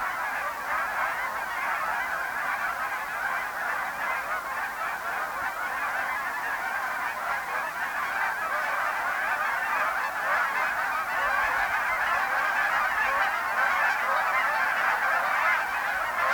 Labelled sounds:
Snow Goose (Anser caerulescens)
- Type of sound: call